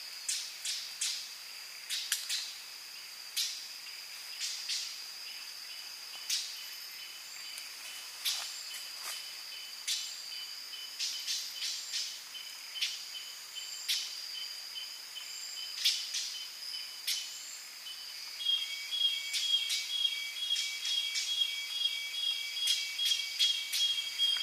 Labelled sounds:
Wedge-billed Woodcreeper (Glyphorynchus spirurus)
- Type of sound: call